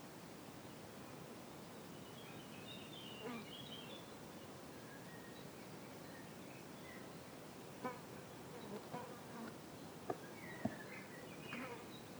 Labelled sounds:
Eurasian Blackcap (Sylvia atricapilla)